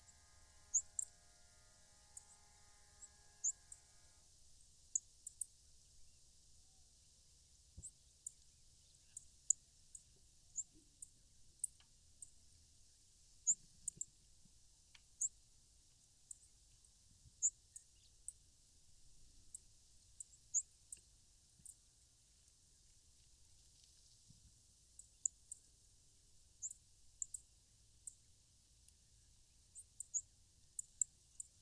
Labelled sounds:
Vesper Sparrow (Pooecetes gramineus)
- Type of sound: call
- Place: San Pablo Etla, San Pablo Etla, Oaxaca, Mexico
- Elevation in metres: 1700
- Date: 2020-12-05 10:00
- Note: wildtronics mono amplified TAscam DR05 I have seen 6 birds together, I heard any calls, but I put the Parabol towards the birds and I got these calls.. Age, Oh my good... I cannot be 100 % sure that it's this species that I have recorded, but, it should be. But this call match well with the Oldbird nocturnal call for Versper's Sparrow